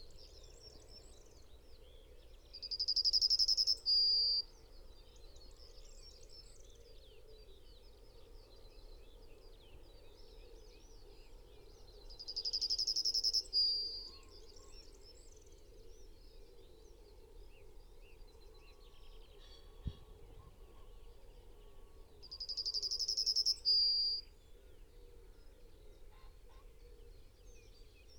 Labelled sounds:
Yellowhammer (Emberiza citrinella)
- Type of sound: song